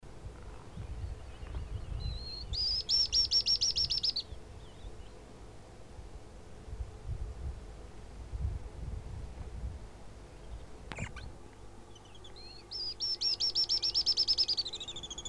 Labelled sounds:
Itatiaia Spinetail (Asthenes moreirae)
- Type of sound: song
- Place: Caledonia Peak, nr Nova Friburgo, Brazil
- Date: 2006-09-28 09:00
- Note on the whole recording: top of peak